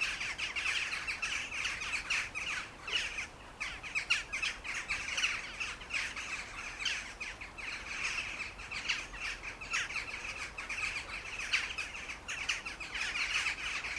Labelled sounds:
Western Jackdaw (Coloeus monedula)
- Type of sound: call